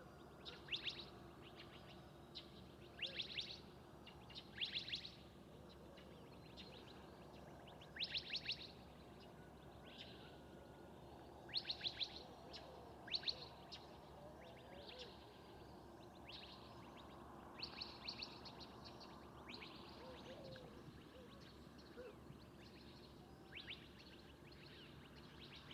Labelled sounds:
Curve-billed Thrasher (Toxostoma curvirostre)
- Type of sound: call